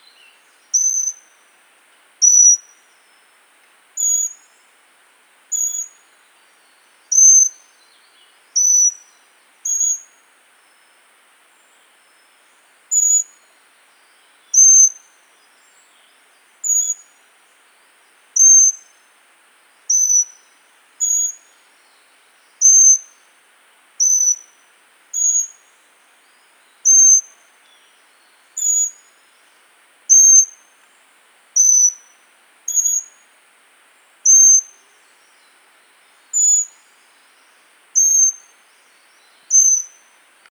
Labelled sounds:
Pygmy Cupwing (Pnoepyga pusilla)
- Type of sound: song